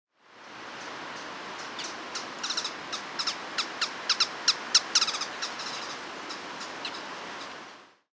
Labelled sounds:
Rufous-tailed Hummingbird (Amazilia tzacatl)
- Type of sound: call
- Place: Volcán area, Panama
- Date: 2015-02-28 16:00